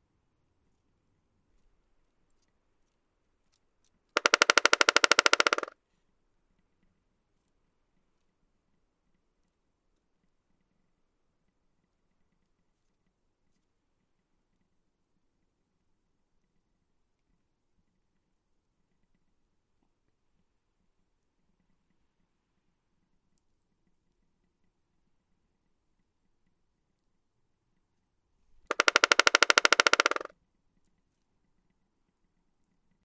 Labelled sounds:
American Three-toed Woodpecker (Picoides dorsalis)
- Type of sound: drumming